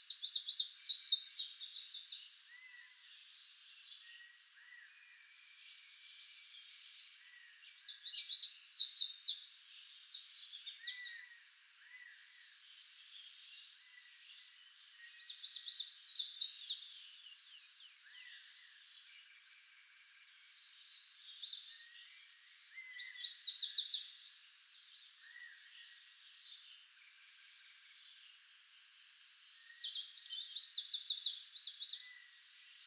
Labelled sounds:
American Yellow Warbler (Setophaga aestiva)
- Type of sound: song